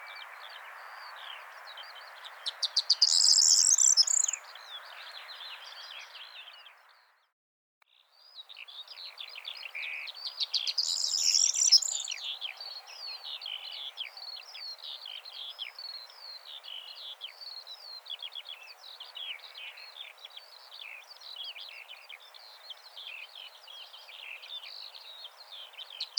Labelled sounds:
Corn Bunting (Emberiza calandra)
- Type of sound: song